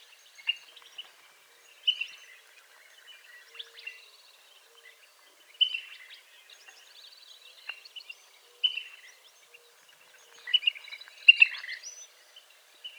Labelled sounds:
Ash-throated Flycatcher (Myiarchus cinerascens)
- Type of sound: dawn song